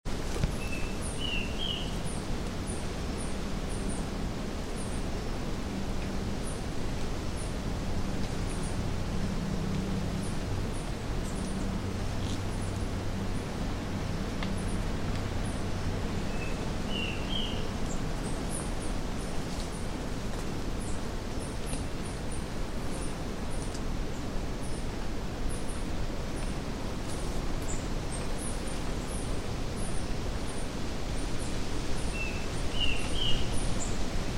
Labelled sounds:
Cundinamarca Antpitta (Grallaria kaestneri)
- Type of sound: song
- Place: Cundinamarca, Guayabetal, Camino San Juanito Monterredondo, Colombia
- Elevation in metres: 2200
- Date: 2016-04-18 13:30